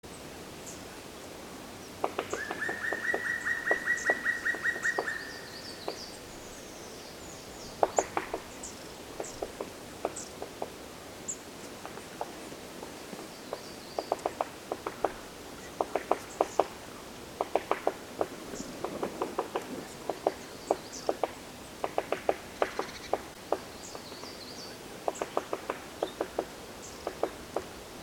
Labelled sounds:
Black Woodpecker (Dryocopus martius)
- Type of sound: call
- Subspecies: martius
- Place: Zvenigovsky District, Mari El Republic, Russian Federation
- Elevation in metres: 70
- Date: 2015-03-15 08:30